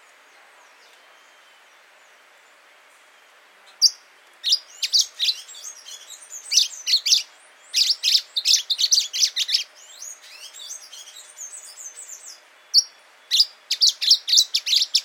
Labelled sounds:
Orange-fronted Yellow Finch (Sicalis columbiana)